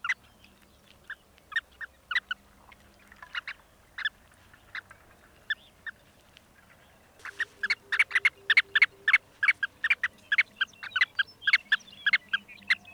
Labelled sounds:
Red Phalarope (Phalaropus fulicarius)
- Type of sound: call